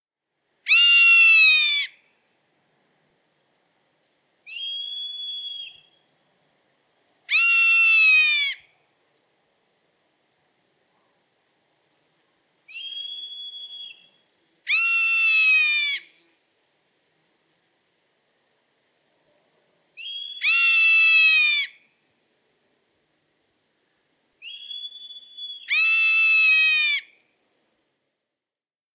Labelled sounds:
Rough-legged Buzzard (Buteo lagopus)
- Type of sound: alarm call
- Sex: female
- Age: adult, juvenile
- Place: Umeå stad, Västerbottens län, Sweden
- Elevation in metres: 10
- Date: 2021-08-01 15:00
- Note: Short visit at breeding site. Undisclosed locality